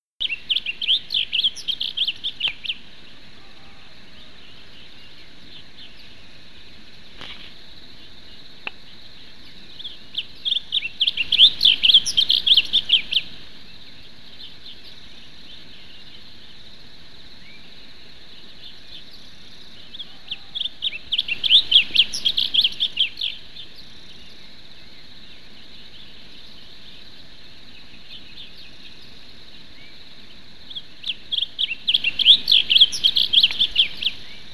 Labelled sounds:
Blue Grosbeak (Passerina caerulea)
- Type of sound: song
- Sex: male
- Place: Hwy. 60/77 along Carrizo Creek, Carrizo, Gila County, Arizona, United States
- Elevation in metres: 1500
- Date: 2011-07-12 05:00
- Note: Amplification used in Audacity. Same individual as XC283403